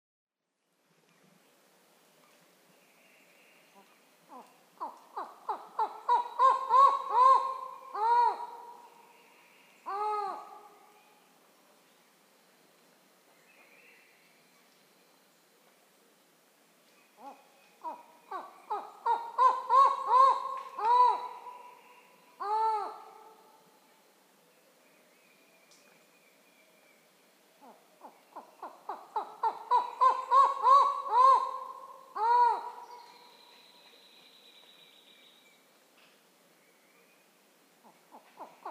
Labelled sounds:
Collared Forest Falcon (Micrastur semitorquatus)
- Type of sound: song
- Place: Sao Jose dos Campos, state of Sao Paulo, Brazil
- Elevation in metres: 700
- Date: 2013-07-26 16:30